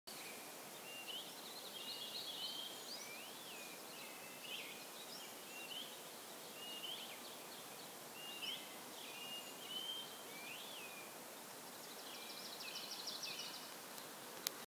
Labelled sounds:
Greater Pewee (Contopus pertinax)
- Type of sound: song
- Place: Rose Canyon Campground, Mount Lemmon, Arizona, United States
- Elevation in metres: 2100
- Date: 2013-06-04 07:30